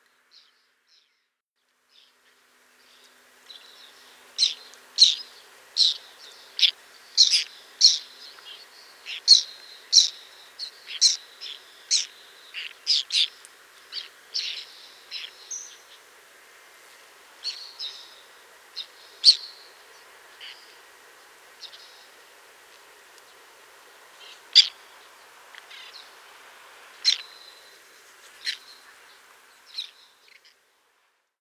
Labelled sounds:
Whiskered Tern (Chlidonias hybrida)
- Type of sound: flight call